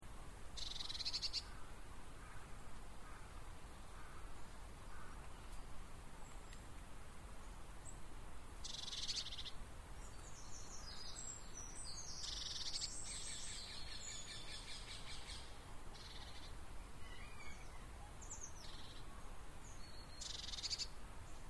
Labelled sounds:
Eurasian Blue Tit (Cyanistes caeruleus)
- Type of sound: song
- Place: Cromvliet, Rijswijk, ZH, Netherlands
- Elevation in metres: -3
- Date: 2009-07-04 9:00